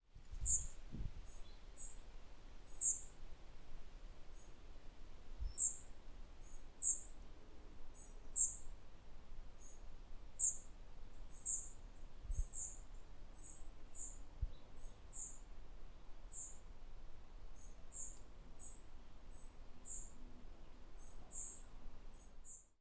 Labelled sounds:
Spotted Flycatcher (Muscicapa striata)
- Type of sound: call, song
- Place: Etangs de Crosagny (near Saint-Félix), Haute-Savoie, Auvergne-Rhône-Alpes, France
- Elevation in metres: 360
- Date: 2023-08-01 11:30